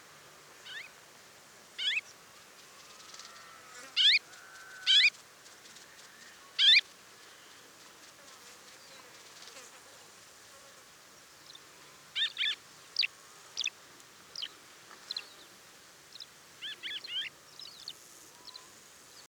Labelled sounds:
Crested Lark (Galerida cristata)
- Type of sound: flight call
- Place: Arrondissement d'Arles (near Saint-Martin-de-Crau), Bouches-du-Rhone, Provence-Alpes-Côte d'Azur, France
- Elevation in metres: 30
- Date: 2022-11-11 09:00